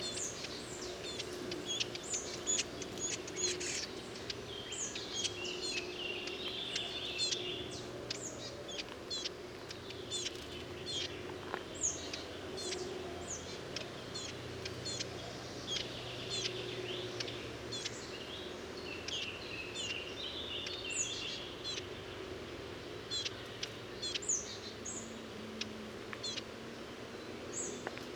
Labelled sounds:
Eurasian Blackcap (Sylvia atricapilla)
- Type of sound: begging call, call
- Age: juvenile
- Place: Cernay-la-ville, Yvelines, Île-de-France, France
- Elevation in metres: 170
- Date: 2019-06-23 15:30